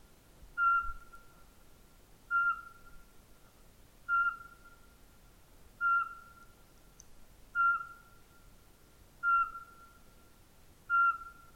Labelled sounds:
Eurasian Pygmy Owl (Glaucidium passerinum)
- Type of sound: song
- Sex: male
- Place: Stolowe Mts. NP, kłodzki, Województwo dolnośląskie, Poland
- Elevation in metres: 700
- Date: 2016-03-26 18:00
- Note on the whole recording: with two males in the background